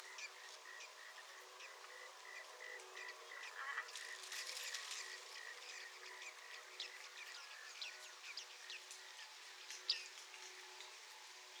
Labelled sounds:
Bearded Reedling (Panurus biarmicus)
- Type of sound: alarm call, call, flight call
- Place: D779, Étang de Charnier, Étang de Crey, Camargue, France
- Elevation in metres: 0
- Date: 2022-02-12 15:00